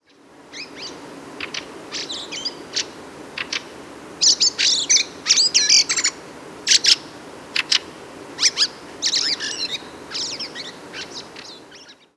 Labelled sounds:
Fieldfare (Turdus pilaris)
- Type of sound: song
- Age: adult
- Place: Nävekvarn, Nyköping Municipality, Södermanlands län, Sweden
- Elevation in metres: 40
- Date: 2022-04-28 03:21